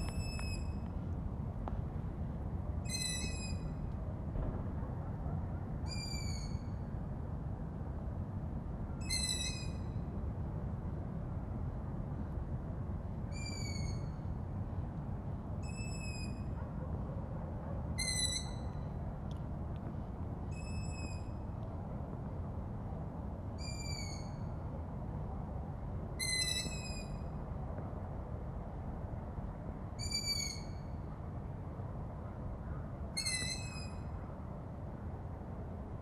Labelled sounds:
Long-eared Owl (Asio otus)
- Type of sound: call
- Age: juvenile
- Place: Mykolaiv, Mykolaivs'kyi district, L'vivs'ka oblast, Ukraine
- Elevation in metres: 280
- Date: 2023-06-19 22:30